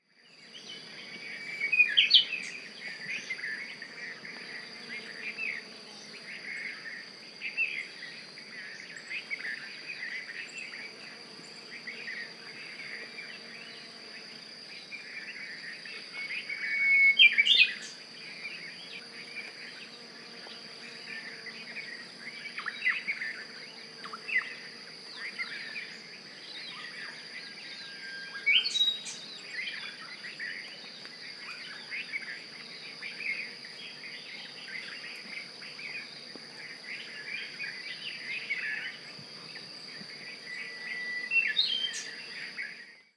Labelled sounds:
Fiji Bush Warbler (Horornis ruficapilla)
- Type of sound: song
- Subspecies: badiceps
- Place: Navosa, Nadroga-Navosa, Western Division, Fiji
- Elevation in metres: 120
- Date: 2017-04-30 07:30